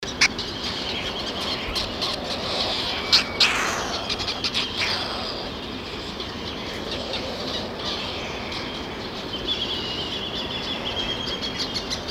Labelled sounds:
Bonin Petrel (Pterodroma hypoleuca)
- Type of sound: call, flight call
- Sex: female, male
- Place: Sand Island Midway Atoll, United States
- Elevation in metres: 10
- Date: 1997-12-27 19:00
- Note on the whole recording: Bonin petrel soundscape ... parabolic ... very windy